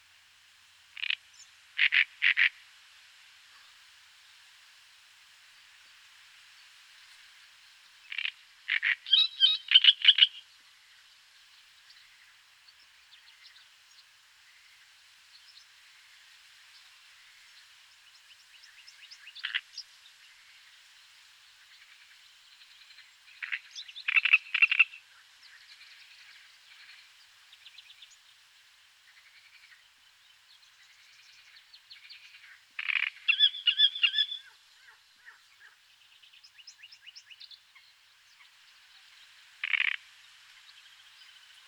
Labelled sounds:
Great Reed Warbler (Acrocephalus arundinaceus)
- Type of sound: song